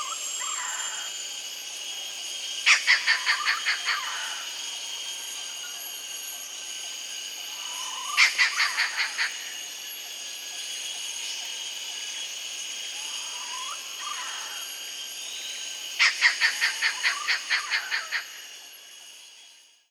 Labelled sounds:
Stork-billed Kingfisher (Pelargopsis capensis)
- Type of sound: call